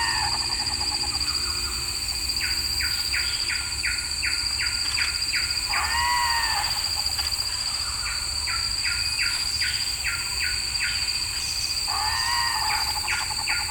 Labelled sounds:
Mountain Peacock-Pheasant (Polyplectron inopinatum)
- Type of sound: call